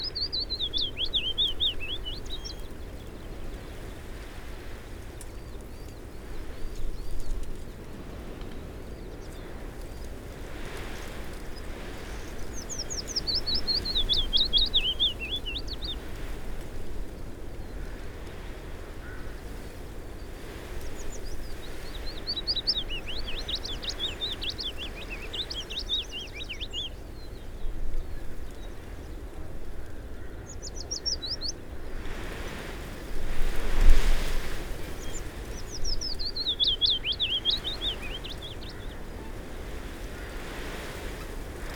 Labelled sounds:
Willow Warbler (Phylloscopus trochilus)
- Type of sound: song
- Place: Argyll and Bute, Scotland, United Kingdom
- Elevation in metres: 10
- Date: 2018-05-19 12:12